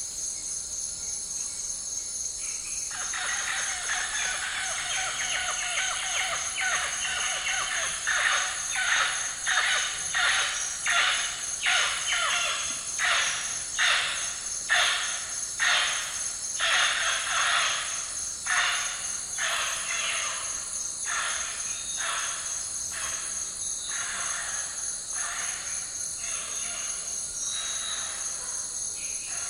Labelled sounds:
Southern Mealy Amazon (Amazona farinosa)